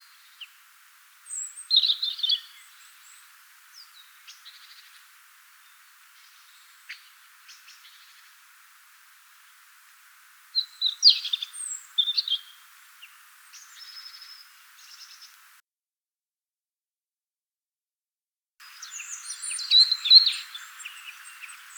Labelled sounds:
European Robin (Erithacus rubecula)
- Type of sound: song
- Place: Augsburg, Siebentischwald, east of past Behringer Hof, Germany
- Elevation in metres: 500
- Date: 2013-09-24 08:00